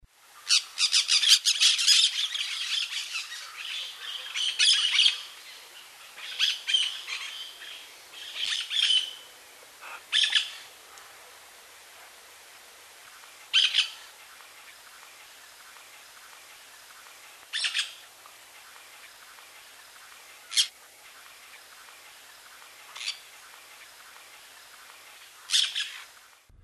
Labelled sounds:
Orange-fronted Parakeet (Eupsittula canicularis)
- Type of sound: call
- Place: Montibelli, Nicaragua
- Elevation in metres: 600